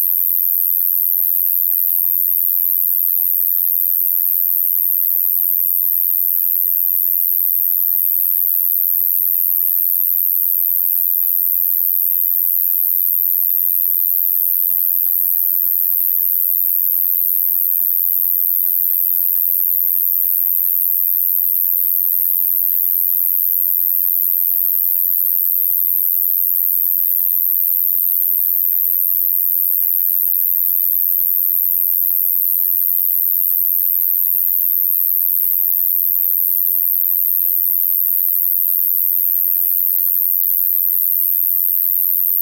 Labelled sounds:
Large Conehead (Ruspolia nitidula)
- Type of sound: calling song